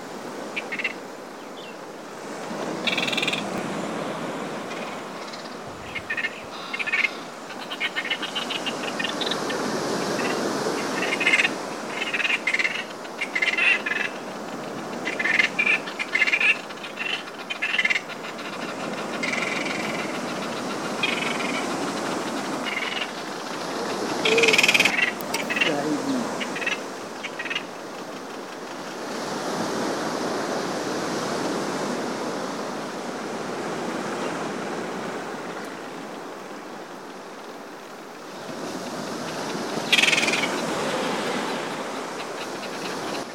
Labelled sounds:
Black Noddy (Anous minutus)